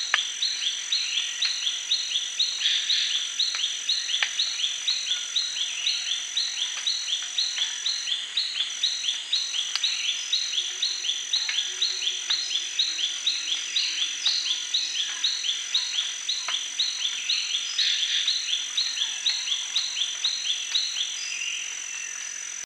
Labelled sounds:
Little Spiderhunter (Arachnothera longirostra)
- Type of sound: song